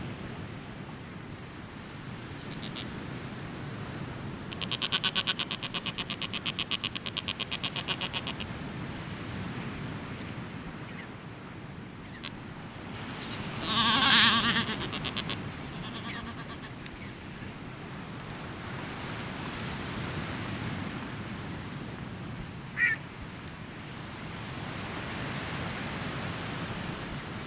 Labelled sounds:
Black-browed Albatross (Thalassarche melanophris)
- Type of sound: call
- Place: The Rookery, Saunder Island, Falkland Islands, United Kingdom
- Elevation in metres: 360
- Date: 2015-12-21 15:00